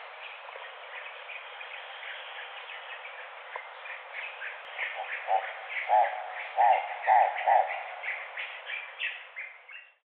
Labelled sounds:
Hartlaub's Turaco (Tauraco hartlaubi)
- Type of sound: call